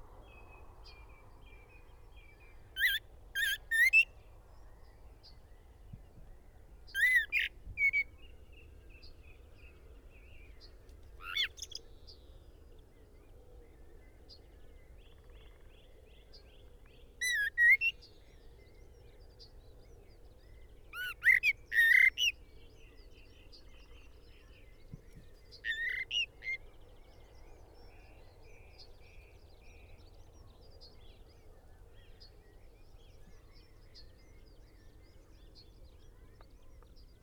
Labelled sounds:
Common Blackbird (Turdus merula)
- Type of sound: song